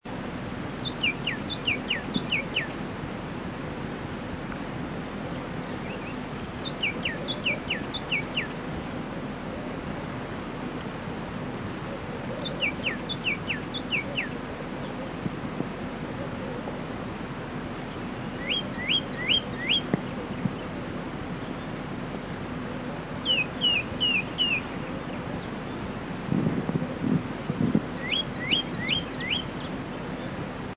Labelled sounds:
Grey Tit (Melaniparus afer)
- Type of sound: call
- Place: Kloofeind, Bloemfontein, Free State, South Africa
- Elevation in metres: 1400
- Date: 2000-03-10 07:00
- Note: Bird calling from low bushes on shrubby hill